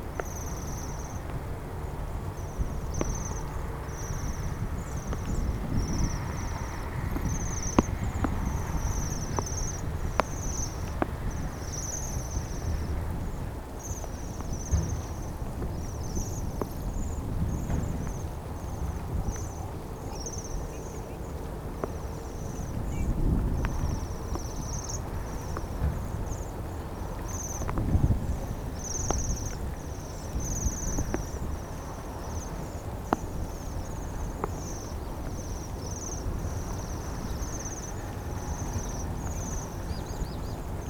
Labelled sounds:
Bohemian Waxwing (Bombycilla garrulus)
- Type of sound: call